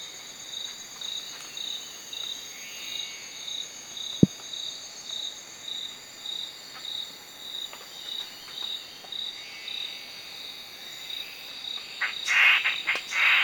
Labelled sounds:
Fluffy-backed Tit-Babbler (Macronus ptilosus)
- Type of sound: call